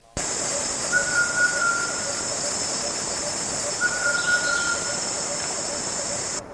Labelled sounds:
Indian Cuckoo (Cuculus micropterus)
- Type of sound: song
- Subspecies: concretus
- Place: Malaysia Danum Valley, Sabah, Borneo, Malaysia
- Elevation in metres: 450